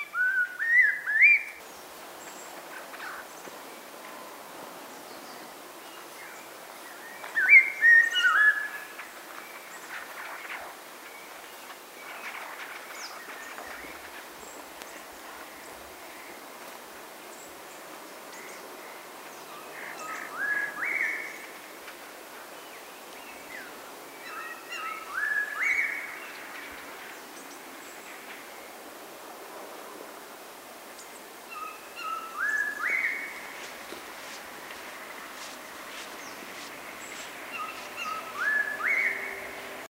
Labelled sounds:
Spotted Laughingthrush (Ianthocincla ocellata)
- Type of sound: song